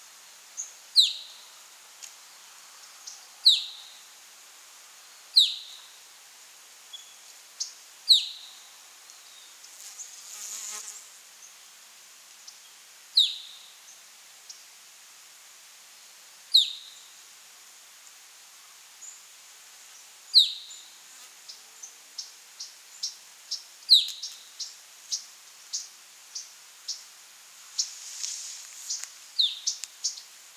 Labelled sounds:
Evening Grosbeak (Hesperiphona vespertina)
- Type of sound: call
- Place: Ahakhav Tribal Preserve, Parker, Arizona, United States
- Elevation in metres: 110
- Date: 2015-10-24 10:00
- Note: Recorded on cell phone using the Rode app as documentation for lowland vagrant. Calls (all but the last one?) were given while perched low in cottonwood-willow plantings after dropping into a canal to drink. Photos taken; female, probably a young bird. Same series of calls as XC287028